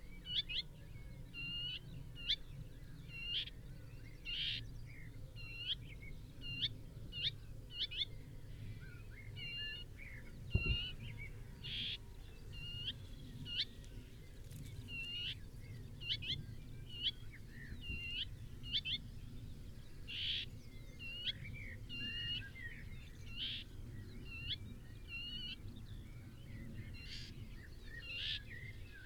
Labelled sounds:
Common Whitethroat (Curruca communis)